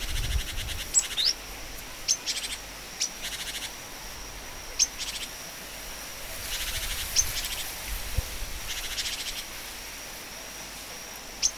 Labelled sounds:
Great Tit (Parus major)
- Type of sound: song